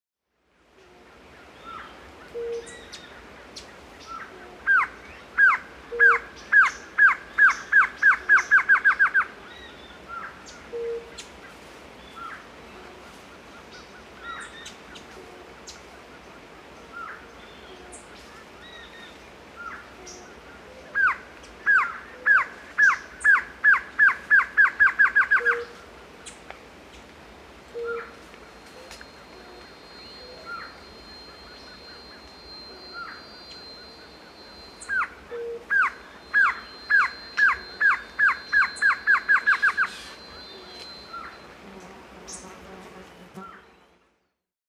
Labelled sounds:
Glossy Antshrike (Sakesphorus luctuosus)
- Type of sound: song
- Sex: male
- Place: Sinop, cortado, Mato Grosso, Brazil
- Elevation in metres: 300
- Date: 2016-08-02 10:30